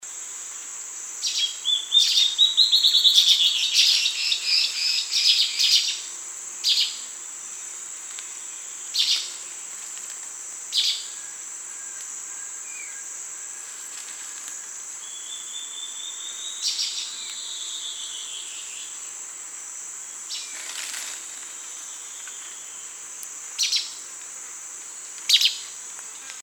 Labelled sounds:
Band-tailed Antbird (Hypocnemoides maculicauda)
- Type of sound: call, song
- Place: Parque Nacional da Amazônia, Brazil
- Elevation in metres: 90
- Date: 2000-09-04 10:14
- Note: várzea forest, beside igarapé